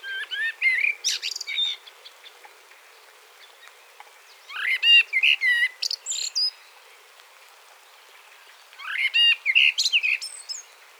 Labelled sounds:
Common Blackbird (Turdus merula)